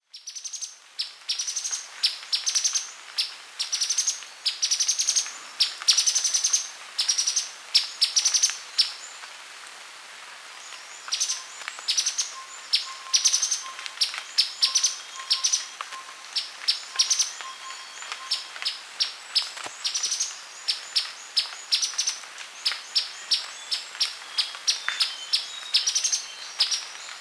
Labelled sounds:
Streaked Spiderhunter (Arachnothera magna)
- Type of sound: call
- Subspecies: pagodarum
- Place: Selangor; Fraser's Hill, Malaysia
- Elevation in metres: 1300
- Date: 2017-01-21 07:30